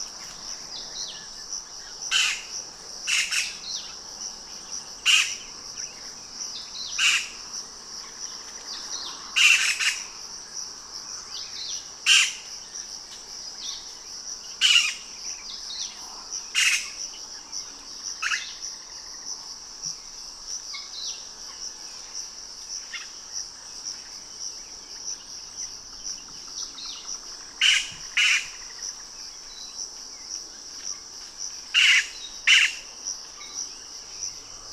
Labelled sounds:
Yucatan Jay (Cyanocorax yucatanicus)
- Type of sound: call